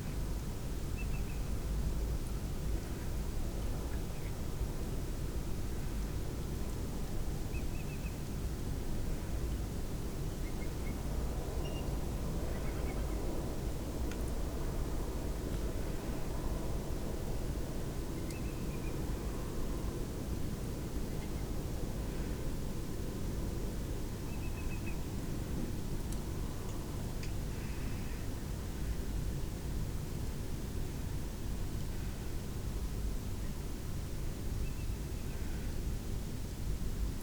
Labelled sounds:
Eurasian Whimbrel (Numenius phaeopus)
- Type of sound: nocturnal flight call